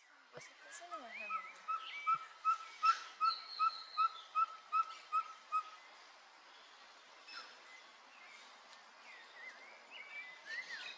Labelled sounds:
Ferruginous Pygmy Owl (Glaucidium brasilianum)
- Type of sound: song
- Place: Santa Ana, Provincia de San José (United World College Costa Rica), Costa Rica
- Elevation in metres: 900
- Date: 2013-04-13 08:00
- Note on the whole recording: The owl was heard calling and observed (recorded) in a small tree about 4m off the ground. A Cinnamon Hummingbird (heard in a previous recording) started mobbing the owl, but it appeared to have little effect on the owl as it continued calling